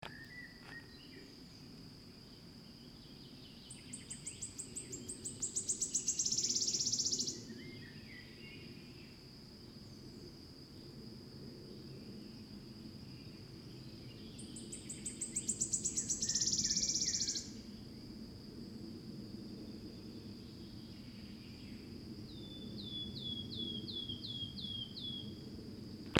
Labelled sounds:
Wood Warbler (Phylloscopus sibilatrix)
- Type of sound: song
- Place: Hemmental, Schaffhausen, Schaffhausen, Switzerland
- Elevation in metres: 750
- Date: 2019-05-24 11:00